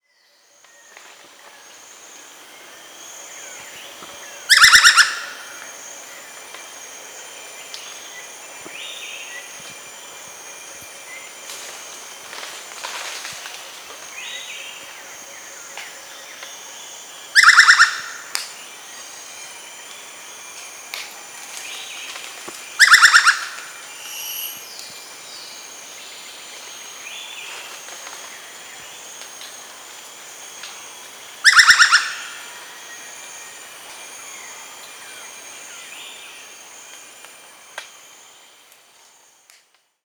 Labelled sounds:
Great Slaty Woodpecker (Mulleripicus pulverulentus)
- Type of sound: song
- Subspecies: pulverulentus
- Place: Tasik Pedu, Malaysia
- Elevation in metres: 130
- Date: 2017-08-28 12:00